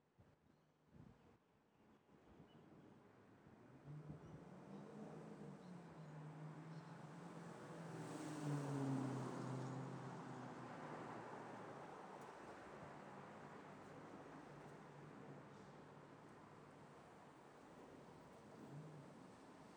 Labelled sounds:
Common Myna (Acridotheres tristis)
- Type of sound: song